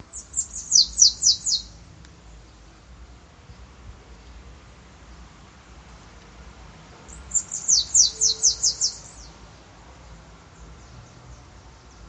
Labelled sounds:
Bananaquit (Coereba flaveola)
- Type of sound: song
- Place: Mangabeira, João Pessoa, Paraíba, Brazil
- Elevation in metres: 40
- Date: 2016-09-30 13:57